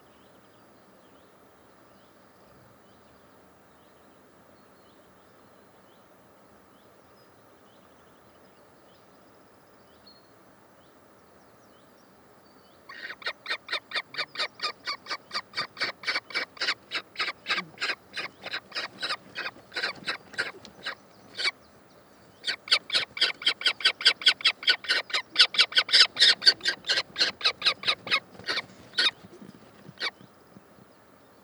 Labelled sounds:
Peregrine Falcon (Falco peregrinus)
- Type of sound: begging call